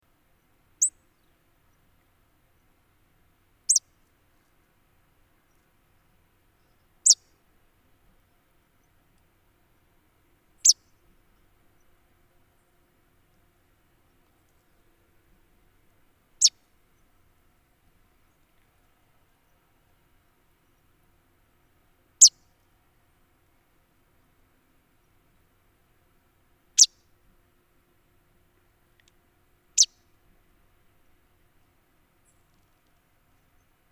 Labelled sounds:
Volcano Junco (Junco vulcani)
- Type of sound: call
- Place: Cerro de la Muerte, Costa Rica
- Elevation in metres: 3300
- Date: 2011-02-05 16:20
- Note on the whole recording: natural vocalization; calls from a bird perched atop a large boulder